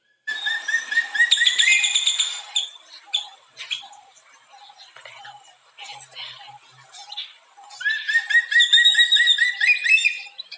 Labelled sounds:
Changeable Hawk-Eagle (Nisaetus cirrhatus)
- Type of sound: song, subsong
- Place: Payyavoor, Kannur, Kerala, India
- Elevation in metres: 50
- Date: 2022-11-11 08:30